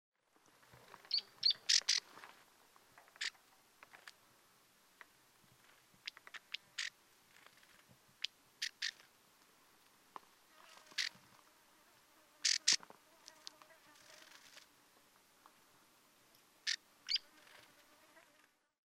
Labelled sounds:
Karoo Prinia (Prinia maculosa)